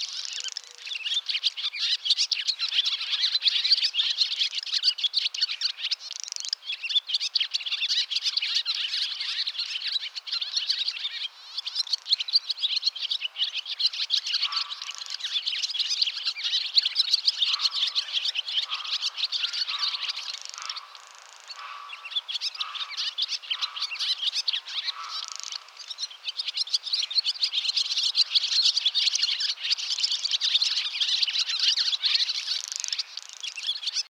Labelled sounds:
Barn Swallow (Hirundo rustica)
- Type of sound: call